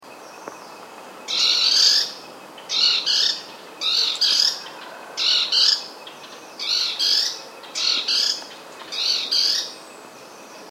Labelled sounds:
Rufous-breasted Wren (Pheugopedius rutilus)
- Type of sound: call
- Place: Reserva Forestal De Fortuna, Gualaca, Chiriqui, Panama
- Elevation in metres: 1200
- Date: 2012-08-22 09:30